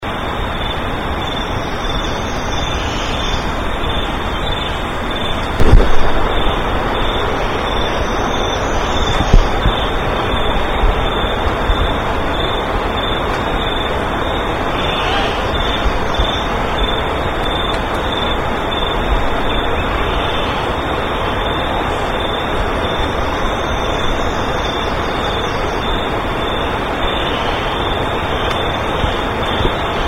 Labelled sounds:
Andean Cock-of-the-rock (Rupicola peruvianus)
- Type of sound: song
- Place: Pnn Tatama, Municipio de Pueblo Rico, Colombia
- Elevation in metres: 1600
- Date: 2010-01-20 08:00